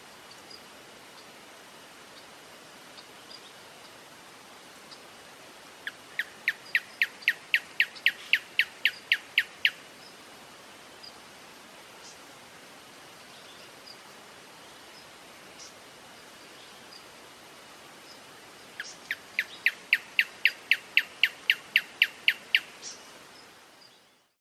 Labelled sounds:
Elegant Crescentchest (Melanopareia elegans)
- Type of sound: song